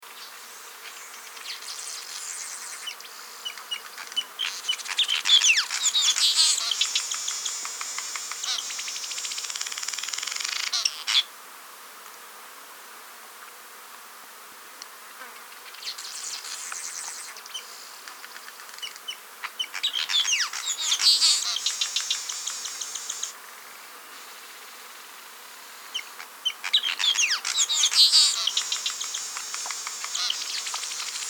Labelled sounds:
Cape Weaver (Ploceus capensis)
- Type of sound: call, song
- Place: Wakkerstroom "Lark Loop", Pixley Ka Seme Local Municipality, Eastvaal District Council, Mpumalanga, South Africa
- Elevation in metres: 1900
- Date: 2019-11-04 12:43